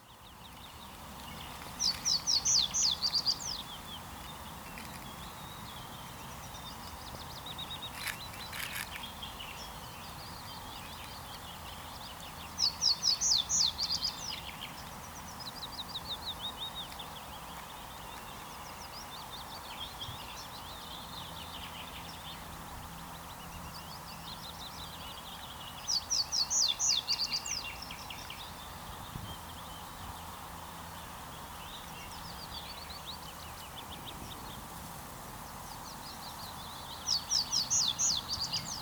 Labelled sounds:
Common Reed Bunting (Emberiza schoeniclus)
- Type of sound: song
- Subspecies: schoeniclus
- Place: Marais de la Versoix, Divonne, Ain, France
- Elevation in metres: 460
- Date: 2014-04-17 10:00